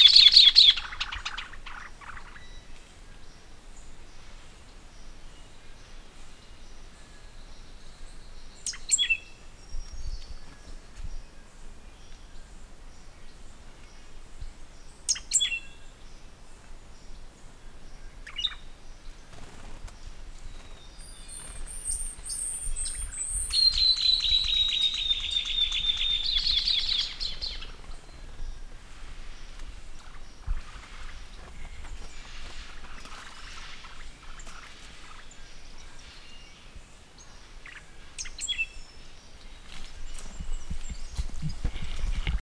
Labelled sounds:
Large-footed Finch (Pezopetes capitalis)